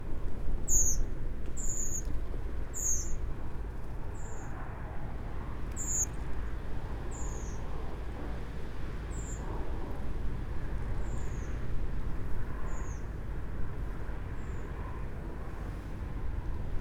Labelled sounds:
Redwing (Turdus iliacus)
- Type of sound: call, flight call
- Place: Ryedale District (near West Lutton), North Yorkshire, England, United Kingdom
- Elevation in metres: 90
- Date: 2016-01-28 07:44
- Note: Redwing calls ... not filtered ... parabolic ... background noise